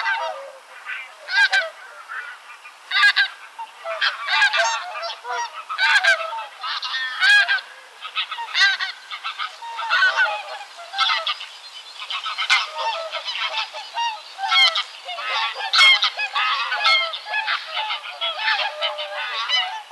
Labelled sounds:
Whooper Swan (Cygnus cygnus)